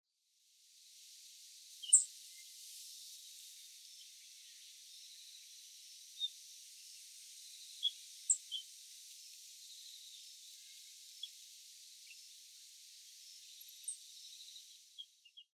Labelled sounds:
Siberian Thrush (Geokichla sibirica)
- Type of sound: call
- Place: Jiuke Lvzhou Park, Shanghai, China
- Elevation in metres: 0
- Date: 2020-10-06 12:00